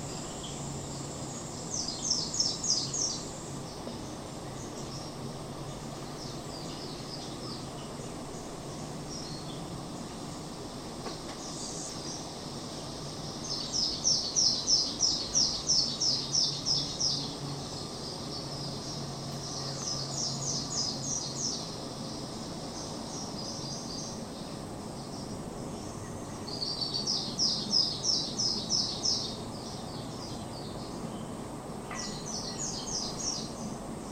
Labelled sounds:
Large-billed Scrubwren (Sericornis magnirostra)
- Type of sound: call
- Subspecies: viridior
- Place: Cassowary House, Kuranda, Queensland, Australia
- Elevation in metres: 360
- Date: 2017-01-06 07:30
- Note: Two birds calling to each other, recorded from the veranda